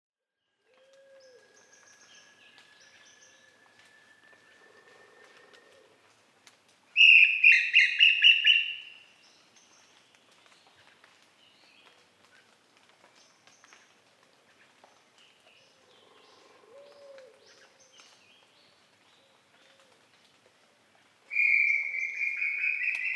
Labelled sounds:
Brown Tinamou (Crypturellus obsoletus)
- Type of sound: call, song
- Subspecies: obsoletus
- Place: Parque Natural Augusto Rushi, São José dos Campos, SP, Brazil
- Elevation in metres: 750
- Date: 2013-07-08 09:30